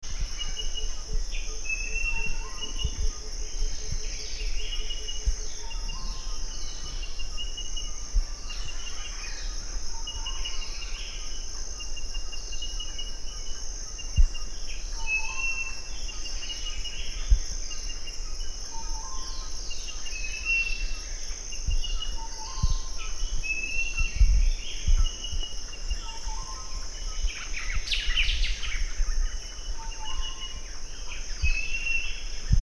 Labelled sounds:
Blackcap Illadopsis (Illadopsis cleaveri)